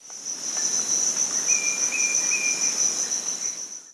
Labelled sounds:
Ringed Woodpecker (Celeus torquatus)
- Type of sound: song
- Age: adult
- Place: Porto Alegre camp -- Biological Dynamics of Forest Fragments Project, Brazil
- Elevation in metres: 130
- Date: 2018-07-18 07:56